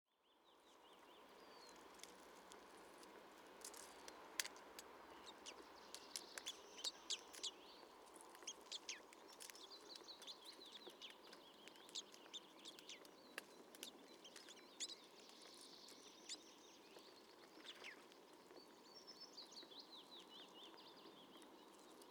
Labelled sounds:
Parrot Crossbill (Loxia pytyopsittacus)
- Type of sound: call
- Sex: female, male
- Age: juvenile
- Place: Tivedens National Park, Västergötland, Sweden
- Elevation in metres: 170
- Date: 2016-03-19 10:19
- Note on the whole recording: Feeding family group